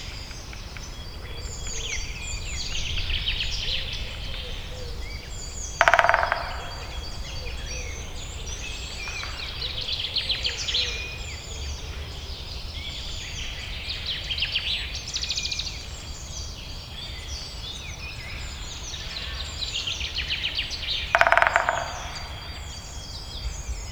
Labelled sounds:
Great Spotted Woodpecker (Dendrocopos major)
- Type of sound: drumming